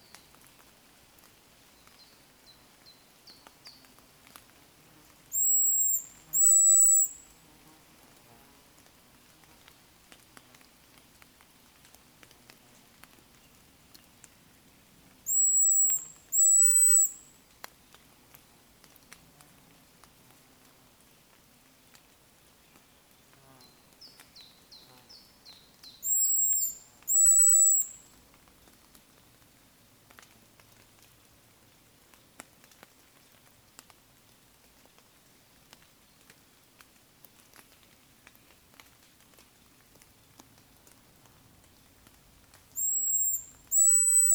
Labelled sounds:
Eurasian Pygmy Owl (Glaucidium passerinum)
- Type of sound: call